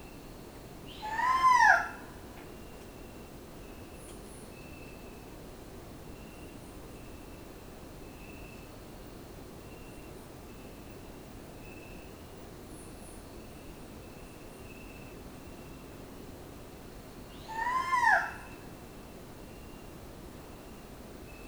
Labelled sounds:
Black-banded Owl (Strix huhula)
- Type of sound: call